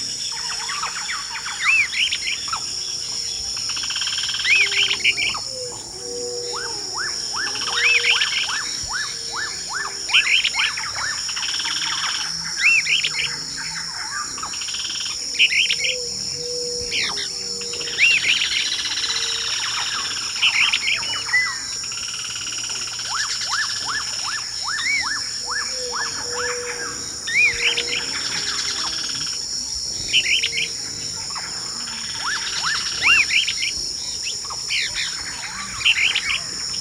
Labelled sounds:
Large Elaenia (Elaenia spectabilis)
- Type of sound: song